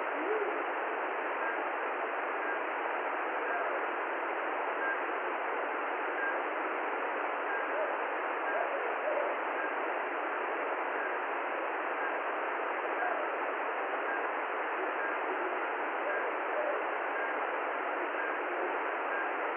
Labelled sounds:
African Wood Owl (Strix woodfordii)
- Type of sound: call